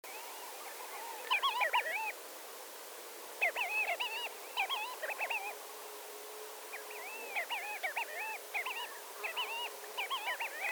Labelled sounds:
Namaqua Sandgrouse (Pterocles namaqua)
- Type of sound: call, flight call
- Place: Koa Dunes (near Aggeneys), Namakwa, Northern Cape, South Africa
- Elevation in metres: 850
- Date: 2019-10-25 07:57